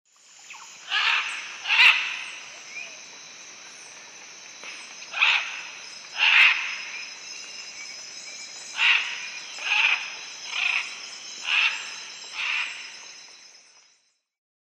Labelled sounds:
Scarlet Macaw (Ara macao)
- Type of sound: flight call
- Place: Sucumbíos: 'La Selva Jungle Lodge', n bank Río Napo, Ecuador
- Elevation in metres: 220